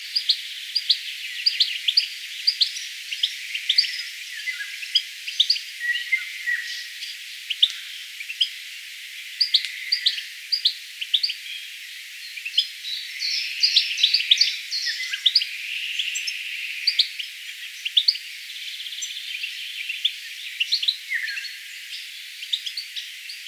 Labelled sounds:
European Goldfinch (Carduelis carduelis)
- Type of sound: call
- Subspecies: carduelis
- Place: Criewen, Uckermark (near Schwedt), Brandenburg, Germany
- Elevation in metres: 0
- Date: 2013-05-22 17:07
- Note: typical calls of a perched bird